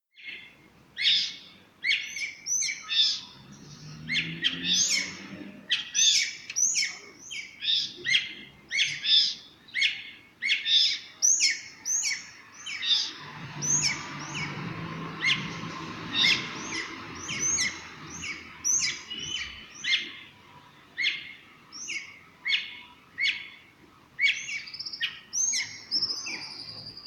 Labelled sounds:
Yellow-green Vireo (Vireo flavoviridis)
- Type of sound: call
- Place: Barrio Villa Carmenza, Fontibón, Bogotá, Colombia
- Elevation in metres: 2500
- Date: 2017-04-23 07:50